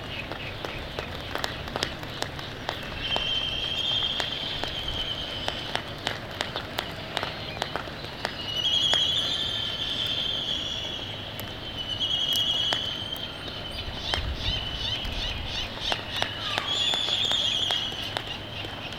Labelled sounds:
Laysan Albatross (Phoebastria immutabilis)